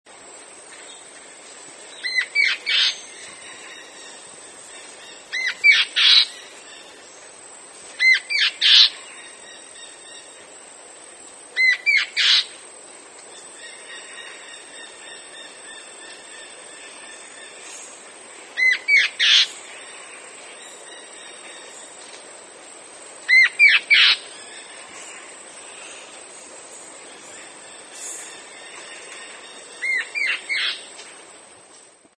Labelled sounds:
Rondonia Warbling Antbird (Hypocnemis ochrogyna)
- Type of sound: call
- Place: Guajará-Mirim, RO. c.20 km SE of Pakaas Palafitas Lodge, Brazil
- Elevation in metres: 130
- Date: 2003-03-27 12:29